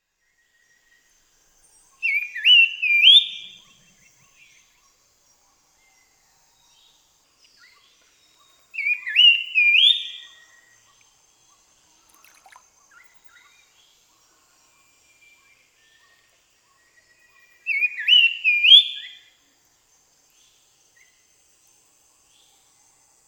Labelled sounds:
White-chested Babbler (Pellorneum rostratum)
- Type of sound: song
- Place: near Borneo Rainforest Lodge, Danum Valley, Sabah, Malaysia
- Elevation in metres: 180
- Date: 2015-07-22 09:00